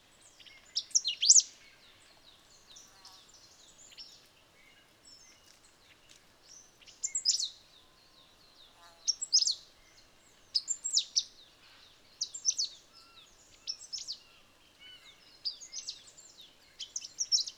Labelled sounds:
Tytler's Leaf Warbler (Phylloscopus tytleri)
- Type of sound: song